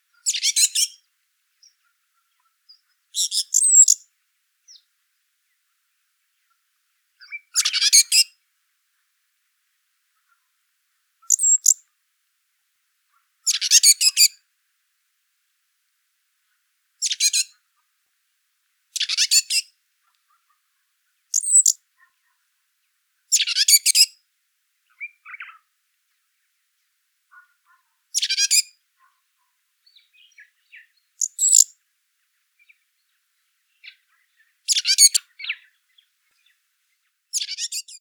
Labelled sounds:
Fiscal Flycatcher (Melaenornis silens)
- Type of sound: call
- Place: JB Marks Local Municipality, Southern DC, North West, South Africa
- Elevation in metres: 1400
- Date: 2019-07-21 04:00
- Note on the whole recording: Calling repeatedly from middle of bush. Some wind and microphone noise removed